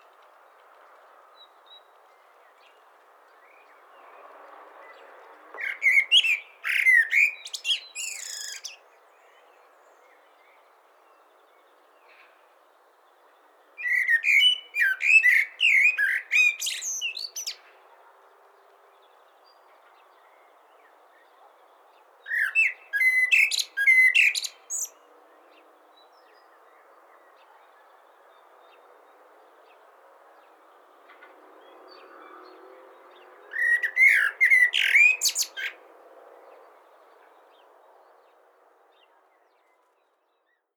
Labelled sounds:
Common Blackbird (Turdus merula)
- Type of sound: song